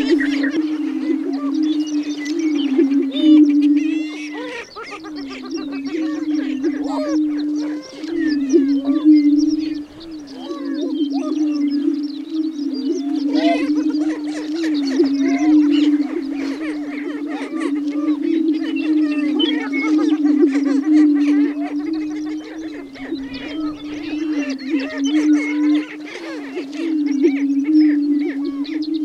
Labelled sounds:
Greater Prairie Chicken (Tympanuchus cupido)